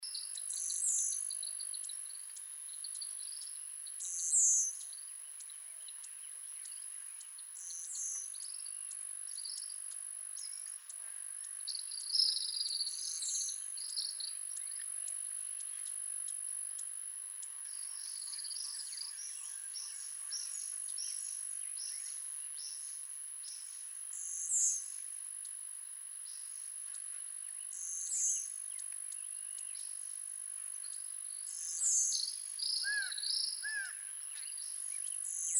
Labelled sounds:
Blue-black Grassquit (Volatinia jacarina)
- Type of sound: song
- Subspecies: splendens
- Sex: male
- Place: Las Cabras, Álamos, Sonora, Mexico
- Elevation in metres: 300
- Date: 2018-07-22 19:01
- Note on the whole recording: a little louder after 0:35; same area as the bird recorded the day before